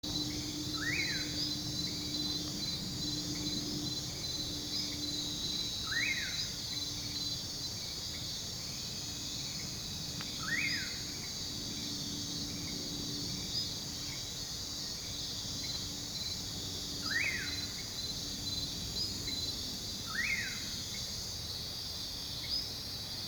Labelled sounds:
Pauraque (Nyctidromus albicollis)
- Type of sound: song
- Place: Mediterráneo (Anserma, Caldas), Colombia
- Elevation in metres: 1010
- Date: 2012-11-17 18:01